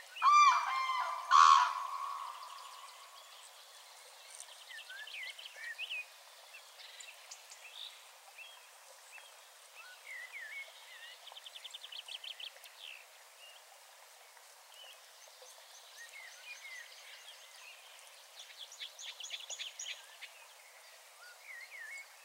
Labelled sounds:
Common Crane (Grus grus)
- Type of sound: call